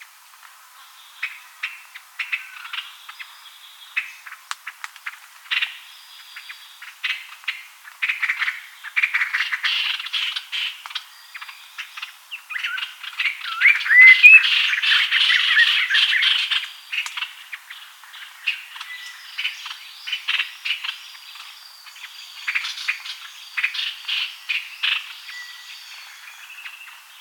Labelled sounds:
Placid Greenbul (Phyllastrephus placidus)
- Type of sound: call